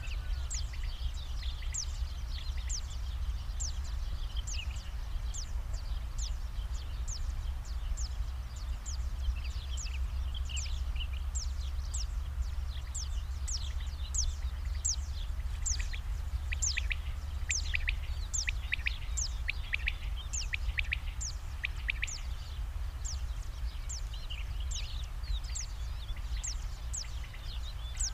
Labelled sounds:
Common Quail (Coturnix coturnix)
- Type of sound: song